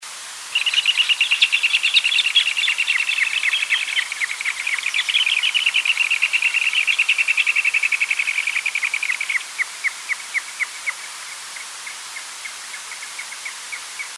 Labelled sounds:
White-throated Cacholote (Pseudoseisura gutturalis)
- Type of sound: song
- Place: Quilmes, Tucuman, Argentina
- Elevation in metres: 1800
- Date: 2006-12-14 06:35
- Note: Duet from a pair